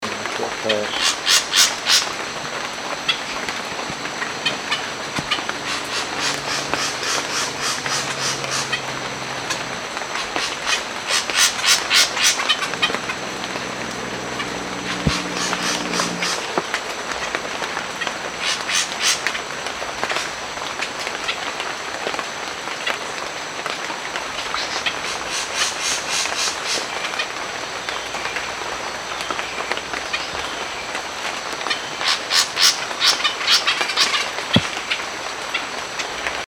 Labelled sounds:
Red-throated Ant Tanager (Habia fuscicauda)
- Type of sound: call
- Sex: female, male
- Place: La Selva, Sarapiqui, Heredia, Costa Rica
- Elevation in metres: 70
- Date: 2019-07-19 07:30